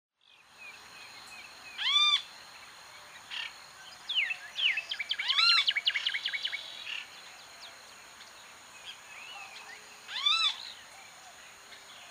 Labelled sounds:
Great Kiskadee (Pitangus sulphuratus)
- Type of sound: call
- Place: Salineno, Starr Co., TX, United States
- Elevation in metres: 60
- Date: 2015-05-08 07:55
- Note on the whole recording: along river